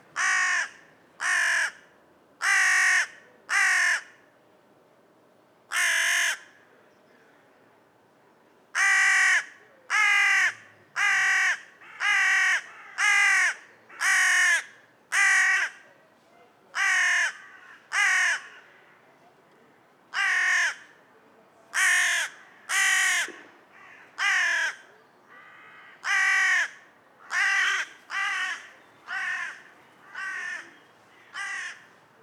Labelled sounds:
Carrion Crow (Corvus corone)
- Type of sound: alarm call, flight call
- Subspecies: corone
- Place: Ménagerie du Jardin des plantes, Paris, Île-de-France, France
- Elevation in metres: 30
- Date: 2019-06-29 10:30
- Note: Territorial defence against other crows flying overhead, first from a tree, then in flight. Distance: <15m Equipment: Tascam DR-100mkIII + Sennheiser ME66/K6 + Rycote Super Softie Edits: -6dB high-pass filter at 200Hz